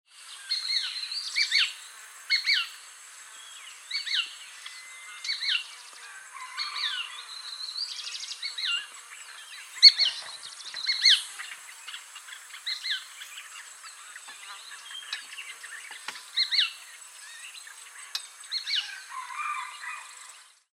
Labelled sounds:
Shikra (Accipiter badius)
- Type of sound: call
- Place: Manas National Park, Assam, India
- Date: 2018-04-09 10:00